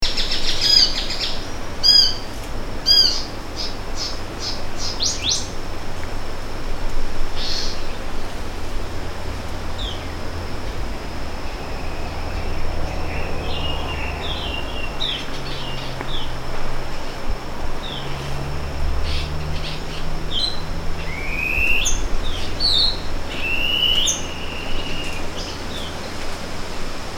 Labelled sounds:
Tanimbar Monarch (Carterornis castus)
- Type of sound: call, song
- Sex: male
- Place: Tanimbar Islands: Site 1 Yamdena, Maluku, Indonesia
- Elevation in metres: 40
- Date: 2012-08-20 08:00
- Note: Various sounds of the monarch on this track